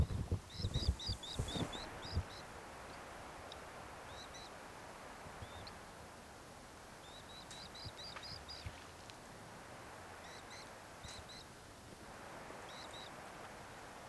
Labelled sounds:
Forster's Tern (Sterna forsteri)
- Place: Alexander Deussen Park (near Houston), Harris County, Texas, United States
- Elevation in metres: 20
- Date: 2021-11-06 18:30